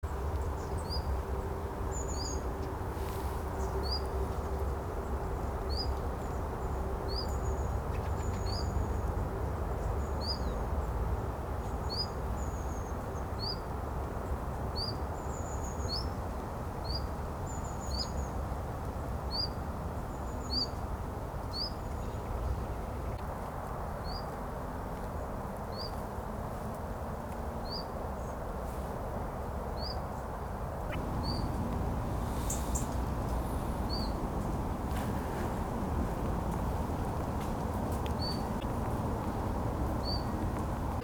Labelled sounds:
Common Redstart (Phoenicurus phoenicurus)
- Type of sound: call, imitation
- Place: Cheboksary, gorod Cheboksary, Республика Чувашская - Чувашия, Russian Federation
- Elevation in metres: 190
- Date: 2013-10-03 14:00